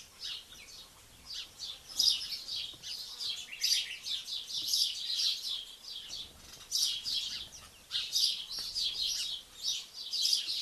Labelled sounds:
House Sparrow (Passer domesticus)